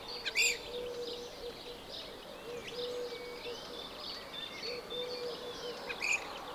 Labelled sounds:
Common Starling (Sturnus vulgaris)
- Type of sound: call
- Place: Gedser, Danmarksgade, Denmark
- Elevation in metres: 8
- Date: 2017-05-21 06:13
- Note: Starling sit in a dense overgrown tree - this function as a night and day roost and resting point for the local breeding starlings (typical 30-40 a day - occasionally up to 400). So many 'weird' calls are heard from here - and good number of imitation - some years they favor bee-eaters, some years waders or a song bird (icterine warbler, wood warbler) or human devices mobile phone – a truck reversing.But one thing is certain and that is they are fast learners - a bee-eater passes by and a minute later they have it in there song - sometimes for days - which is 'frustrating'